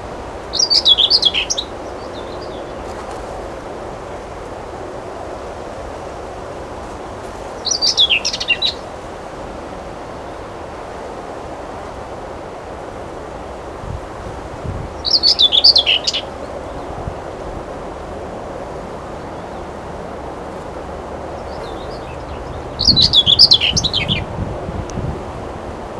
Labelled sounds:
Common Whitethroat (Curruca communis)
- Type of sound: song